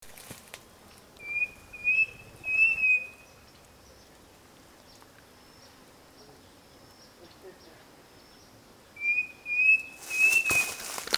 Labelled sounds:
Striped Cuckoo (Tapera naevia)
- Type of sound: song
- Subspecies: excellens
- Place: Montaña de Agalta, Sector El Murmullo-Las Delicias, Departamento de Olancho, Honduras
- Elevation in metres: 1600
- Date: 2018-02-25 15:30